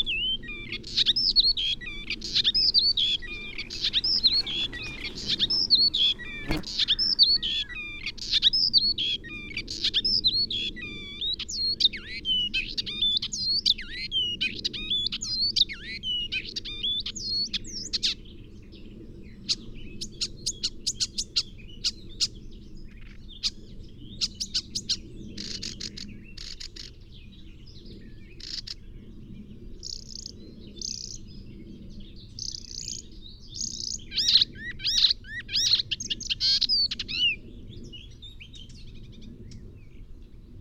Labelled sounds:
Icterine Warbler (Hippolais icterina)
- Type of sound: song